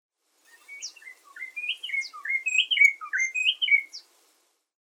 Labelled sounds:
White-browed Robin-Chat (Cossypha heuglini)
- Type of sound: song
- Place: near Choma, Zambia
- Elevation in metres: 1000
- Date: 2009-01-31